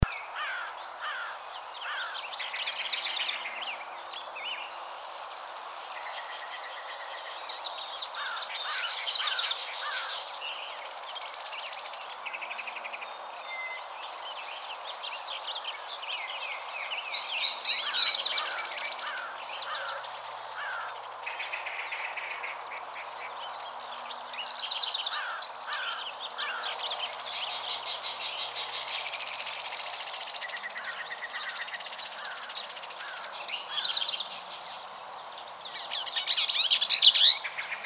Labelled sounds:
Bell's Vireo (Vireo bellii)
- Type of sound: song
- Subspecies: pusillus
- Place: Hidden Valley Nature Center, Riverside, Riverside County, California, United States
- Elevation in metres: 220
- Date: 1999-04-23 09:00